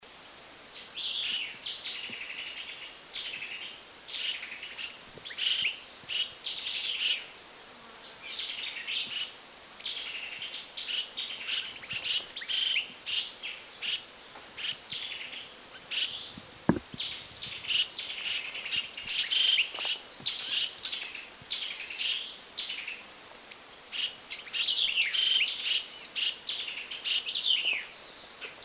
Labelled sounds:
Olive-backed Euphonia (Euphonia gouldi)
- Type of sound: song
- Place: Belize Rio Bravo Research Area, Orange Walk Dist., Belize
- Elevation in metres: 100
- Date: 1994-02-24